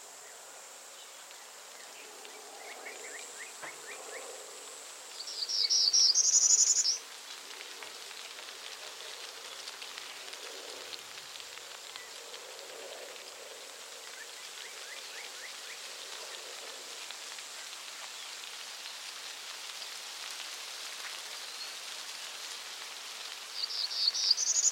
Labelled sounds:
Tropical Parula (Setophaga pitiayumi)
- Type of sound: song